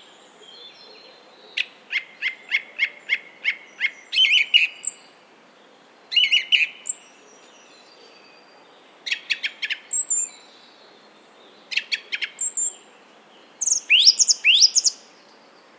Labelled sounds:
Song Thrush (Turdus philomelos)
- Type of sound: song